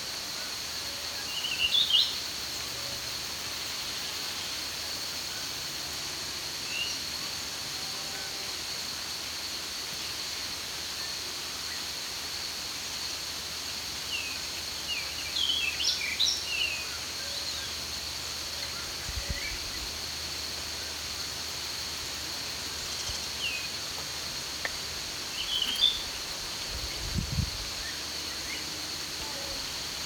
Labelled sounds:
Warbling Vireo (Vireo gilvus)
- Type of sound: subsong